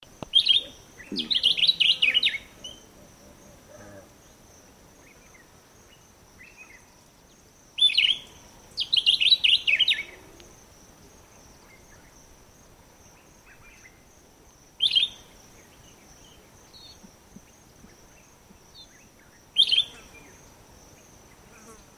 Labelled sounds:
Sombre Greenbul (Andropadus importunus)
- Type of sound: song
- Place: Brindavan River Camp, Zambezi River, Zambia
- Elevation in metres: 360
- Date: 2012-06-17 08:00